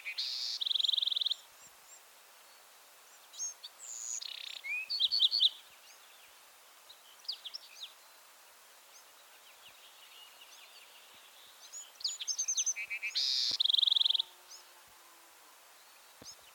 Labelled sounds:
Bell's Sparrow (Artemisiospiza belli)
- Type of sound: song